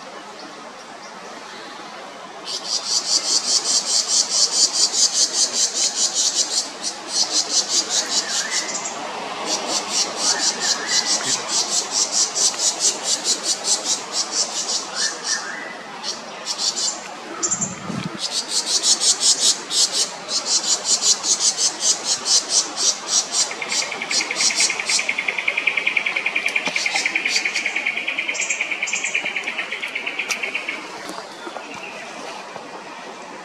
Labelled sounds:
Atherton Scrubwren (Sericornis keri)
- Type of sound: call